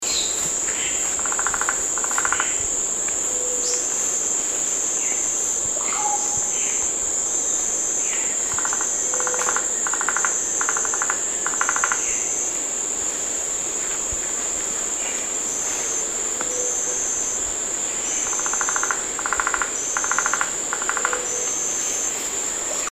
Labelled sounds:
Fine-barred Piculet (Picumnus subtilis)
- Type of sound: drumming
- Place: Amazonia Lodge, Peru
- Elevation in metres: 500
- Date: 2009-11-25 11:00